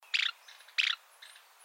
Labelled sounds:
Lulu's Tody-Flycatcher (Poecilotriccus luluae)
- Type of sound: song
- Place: ACP Abra Patricia-Alto Nieva, San Martín, Peru
- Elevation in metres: 2300
- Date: 2015-06-23 08:00